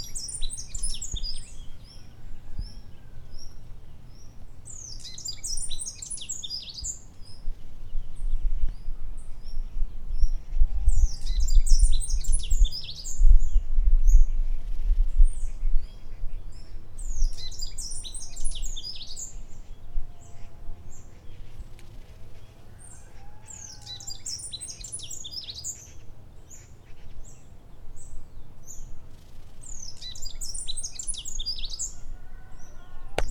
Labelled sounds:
Rufous-browed Wren (Troglodytes rufociliatus)
- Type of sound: song